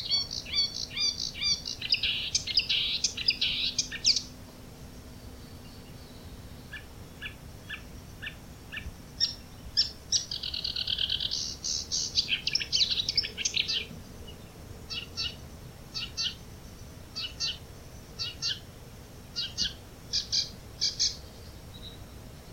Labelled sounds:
Marsh Warbler (Acrocephalus palustris)
- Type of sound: song